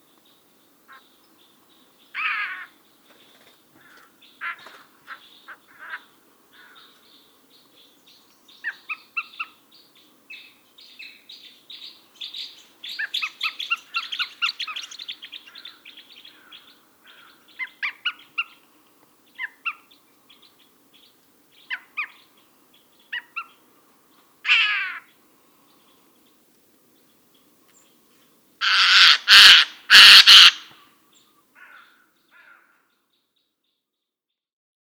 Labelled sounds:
Eurasian Jay (Garrulus glandarius)